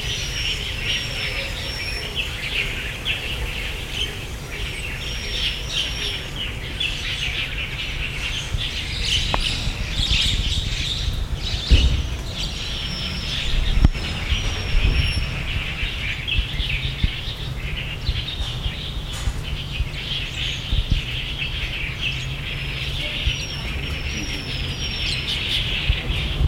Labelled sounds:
Japanese Waxwing (Bombycilla japonica)
- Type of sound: call
- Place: Shilin District (near Taipei), Taipei City, Taiwan
- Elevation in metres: 380
- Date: 2023-02-27 14:23